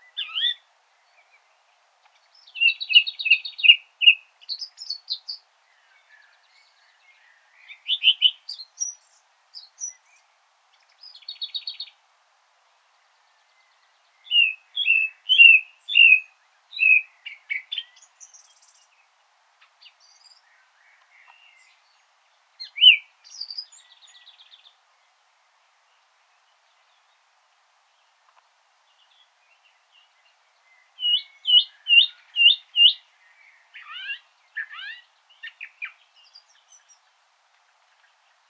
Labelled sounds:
Song Thrush (Turdus philomelos)
- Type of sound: song